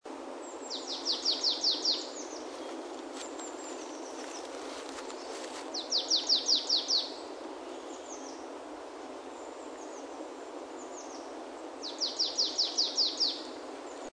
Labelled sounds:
Marsh Tit (Poecile palustris)
- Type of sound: song
- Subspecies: palustris
- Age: adult
- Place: South Wood, Derbyshire, England, United Kingdom
- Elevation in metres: 100
- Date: 2021-02-04 11:00